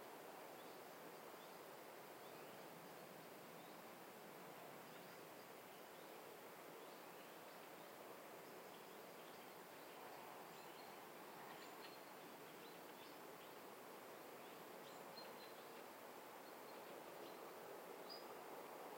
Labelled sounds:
Fieldfare (Turdus pilaris)